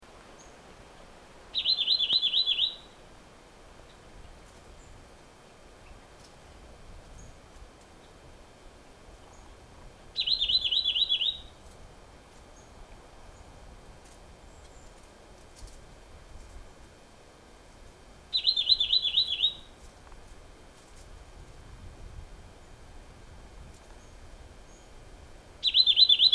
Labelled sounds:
Chin Hills Wren-Babbler (Spelaeornis oatesi)
- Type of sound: song
- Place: Mount Victoria, Myanmar
- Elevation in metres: 2600
- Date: 2011-01-15 09:00